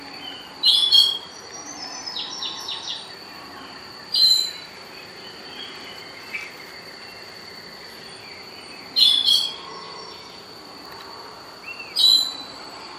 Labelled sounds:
Blacksmith Thrush (Turdus subalaris)
- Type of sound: song
- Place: Setor Samambaia, mata seca, perto da UFG-Agronomia, Goiânia-Goiás, Brazil
- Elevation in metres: 750
- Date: 2020-10-09 6:04